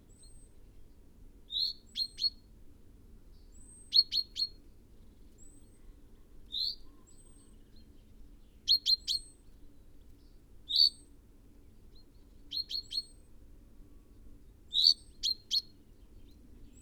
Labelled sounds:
Common Chaffinch (Fringilla coelebs)
- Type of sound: call